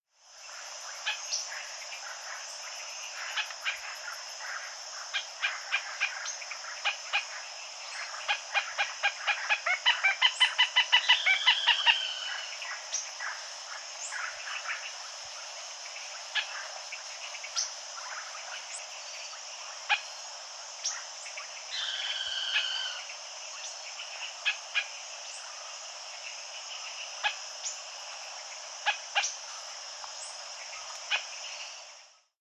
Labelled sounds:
Cabanis's Spinetail (Synallaxis cabanisi)
- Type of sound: song, excited song
- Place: Manu Amazonia Lodge, Cuzco 200 -, Peru
- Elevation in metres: 500
- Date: 2009-07-21 17:00